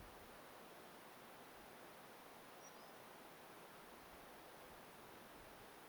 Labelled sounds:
Common Sandpiper (Actitis hypoleucos)
- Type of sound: nocturnal flight call
- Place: Merville-Franceville-Plage, Calvados, Normandie, France
- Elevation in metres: 10
- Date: 2020-04-19 03:54